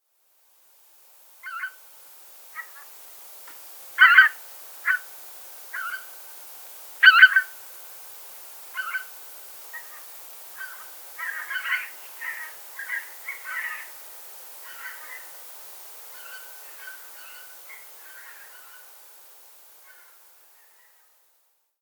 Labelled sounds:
Greater White-fronted Goose (Anser albifrons)
- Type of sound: flight call
- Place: Arnhem, Arnhem, Gelderland, Netherlands
- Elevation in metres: 10
- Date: 2019-09-20 03:25